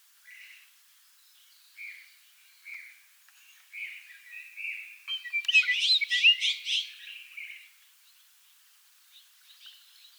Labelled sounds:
Scott's Oriole (Icterus parisorum)
- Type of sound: song